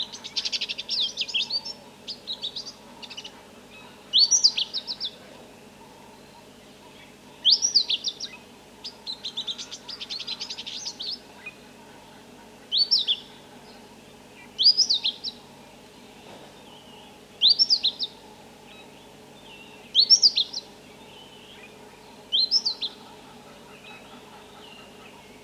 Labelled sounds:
Ashy Flycatcher (Muscicapa caerulescens)
- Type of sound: song